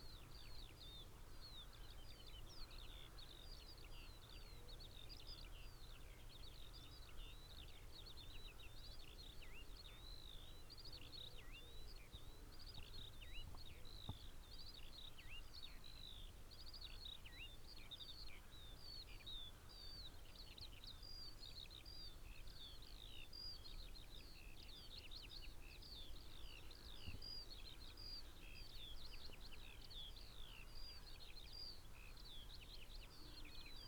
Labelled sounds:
Eurasian Skylark (Alauda arvensis)
- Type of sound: song